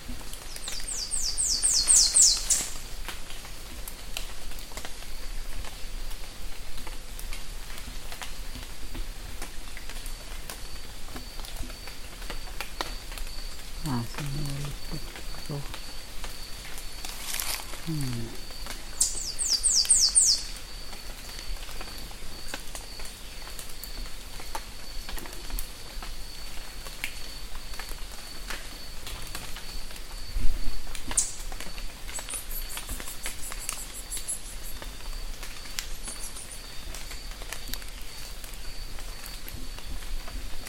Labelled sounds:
Golden-crowned Warbler (Basileuterus culicivorus)